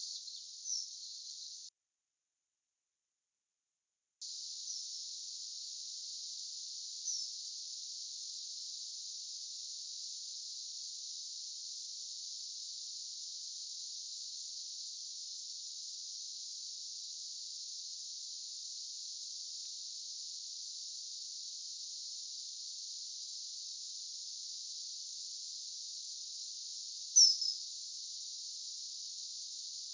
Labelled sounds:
Common Kingfisher (Alcedo atthis)
- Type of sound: call
- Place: Siebentischwald, Augsburg, Bavarian Swabia, Bavaria, Germany
- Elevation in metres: 500
- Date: 2016-04-19 08:00